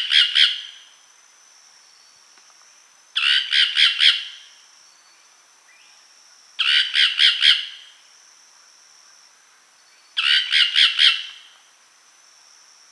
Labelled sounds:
Pernambuco Foliage-gleaner (Automolus lammi)
- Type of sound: song